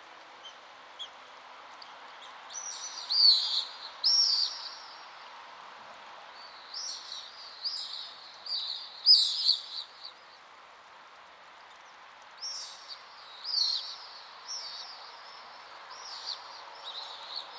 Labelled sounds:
Pallid Swift (Apus pallidus)